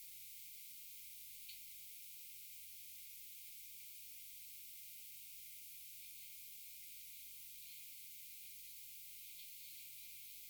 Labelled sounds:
Cyprian Plump Bush-cricket (Isophya mavromoustakisi)
- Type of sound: calling song